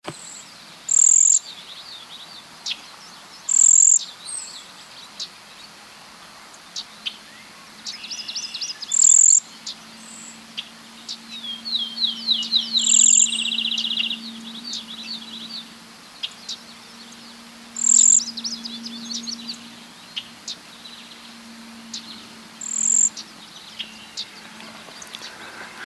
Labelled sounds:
Cedar Waxwing (Bombycilla cedrorum)
- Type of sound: begging call
- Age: juvenile
- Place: Tama (near Burlington), Des Moines, Iowa, United States
- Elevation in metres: 220
- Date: 2018-07-15 17:00
- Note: Juvenile begging call from about 5ft away, on ground in mowed yard near eastern red cedar trees where its nest probably was. Bird had clearly just fledged very recently and parent were at the top of one of the nearby cedar trees calling to it